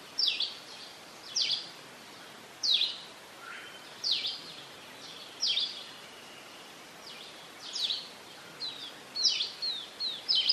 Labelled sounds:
Chivi Vireo (Vireo chivi)
- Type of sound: song